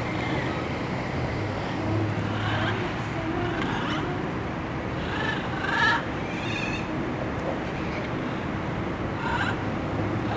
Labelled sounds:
Yellow-headed Amazon (Amazona oratrix)
- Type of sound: call